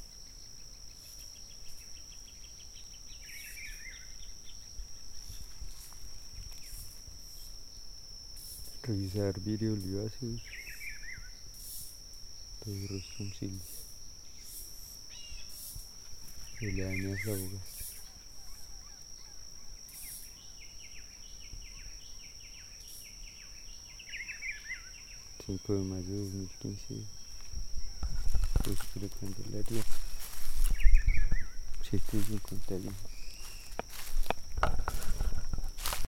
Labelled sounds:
Rufous-browed Peppershrike (Cyclarhis gujanensis)
- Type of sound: song